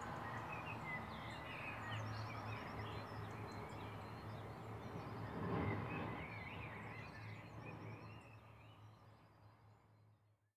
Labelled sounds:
Common Blackbird (Turdus merula)
- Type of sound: song